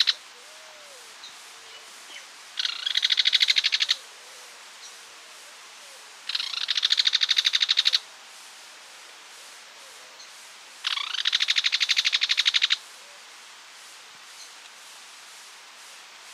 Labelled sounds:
Yellow-chinned Spinetail (Certhiaxis cinnamomeus)